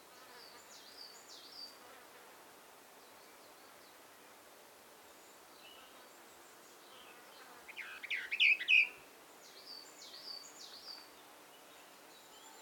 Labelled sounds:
Western Orphean Warbler (Curruca hortensis)
- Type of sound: song